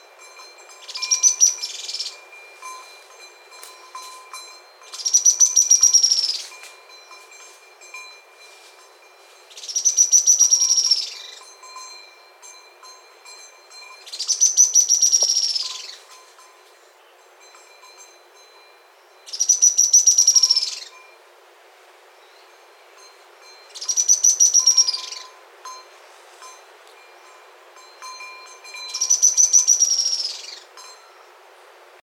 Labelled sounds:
Grey-headed Spinetail (Cranioleuca semicinerea)
- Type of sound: song